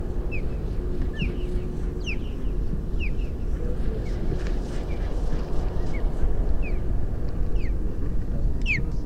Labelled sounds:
Western Osprey (Pandion haliaetus)
- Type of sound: call
- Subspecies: carolinensis
- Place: Topolobampo, Ahome, Sinaloa, Mexico
- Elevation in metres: 0
- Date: 2019-07-09 12:00